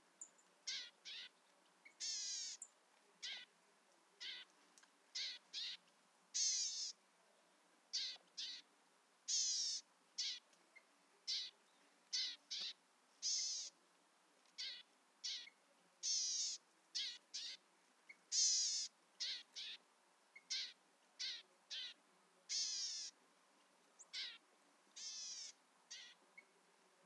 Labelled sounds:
White-lored Gnatcatcher (Polioptila albiloris)